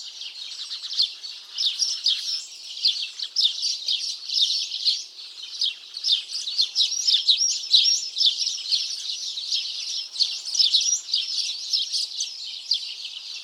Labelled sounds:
Spanish Sparrow (Passer hispaniolensis)